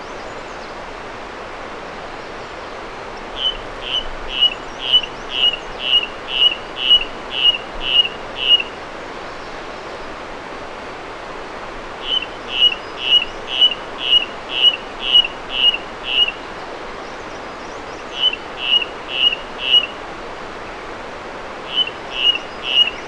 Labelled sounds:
Sichuan Bush Warbler (Locustella chengi)
- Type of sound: song